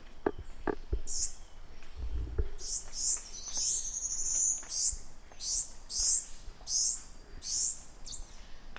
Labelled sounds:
Choco Warbler (Myiothlypis chlorophrys)
- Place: Milpe Bird Sanctuary MCF., Ecuador
- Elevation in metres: 1200
- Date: 2022-08-03 09:30
- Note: One of a number of mystery recordings from Milpe reserve made in early August this year